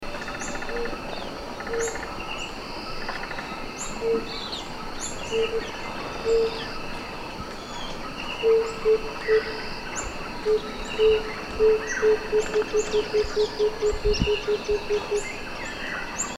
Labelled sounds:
Tambourine Dove (Turtur tympanistria)
- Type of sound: song
- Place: Dzalamyama - s of lodge nr dambo, Central Region, Malawi
- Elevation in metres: 1200
- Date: 2015-11-27 06:58